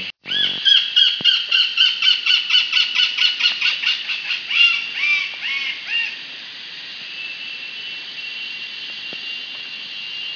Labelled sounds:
Bay Woodpecker (Blythipicus pyrrhotis)
- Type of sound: call
- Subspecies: pyrrhotis
- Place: Doi Pha Hom Pok National Park (near Mon Pin), Fang District, Chiang Mai, Thailand
- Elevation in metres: 1000
- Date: 2014-07-21 17:15